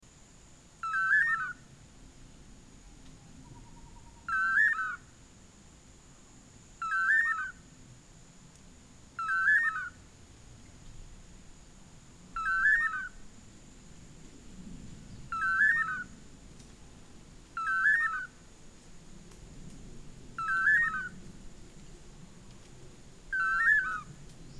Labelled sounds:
Long-tailed Manakin (Chiroxiphia linearis)
- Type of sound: song
- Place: PN Santa Rosa, Guanacaste, Costa Rica
- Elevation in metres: 300
- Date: 2011-05-12 12:51
- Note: Exceptionally clear toledo duet calls by 2 male long-tailed manakins